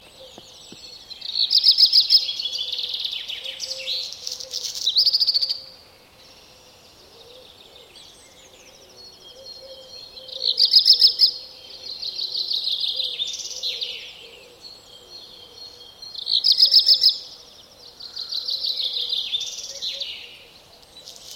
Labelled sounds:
Black Redstart (Phoenicurus ochruros)
- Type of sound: song
- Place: La Faute-sur-Mer, Vendée, Pays de la Loire, France
- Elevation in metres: 0
- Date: 2017-05-27 06:30